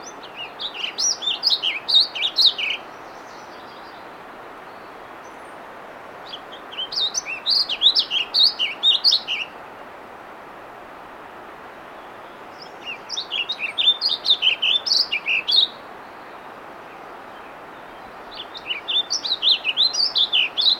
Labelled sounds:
Warbling Vireo (Vireo gilvus)
- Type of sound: song
- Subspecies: brewsteri
- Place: Terraces Campground, Elko County, Nevada, United States
- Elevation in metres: 2600
- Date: 2016-06-29 07:30